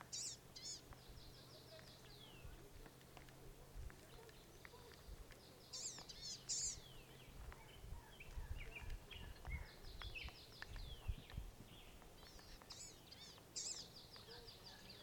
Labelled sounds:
Blue-grey Gnatcatcher (Polioptila caerulea)
- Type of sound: call
- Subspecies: obscura
- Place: Old Baldy Trail, Madera Canyon, Santa Cruz County, Arizona, United States
- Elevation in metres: 2000
- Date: 2016-07-03 11:30